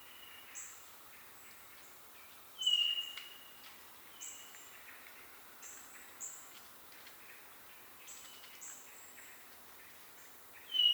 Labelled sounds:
Hermit Thrush (Catharus guttatus)
- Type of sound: call